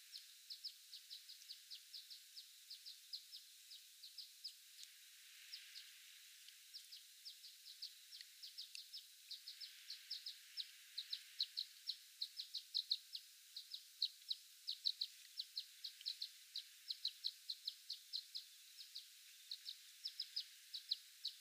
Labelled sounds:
Violet-green Swallow (Tachycineta thalassina)
- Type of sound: flight dawn song